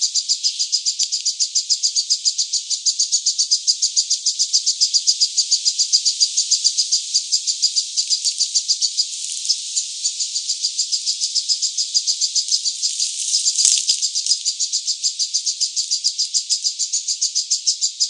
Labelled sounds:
Pemba Sunbird (Cinnyris pembae)
- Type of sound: alarm call